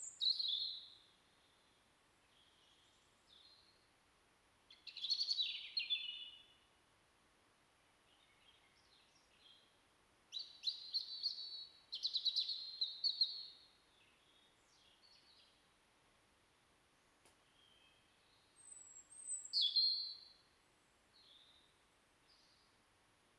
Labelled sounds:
European Robin (Erithacus rubecula)
- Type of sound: song